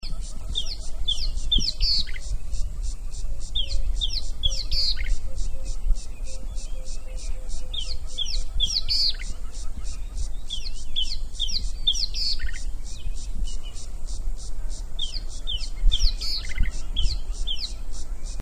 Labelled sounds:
Rattling Cisticola (Cisticola chiniana)
- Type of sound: Call
- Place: Hoedspruit, South Africa
- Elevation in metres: 523
- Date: 2008-12-05 06:00